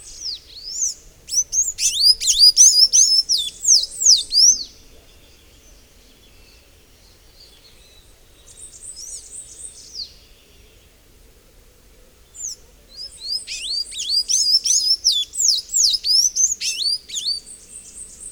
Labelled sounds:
Sayaca Tanager (Thraupis sayaca)
- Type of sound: song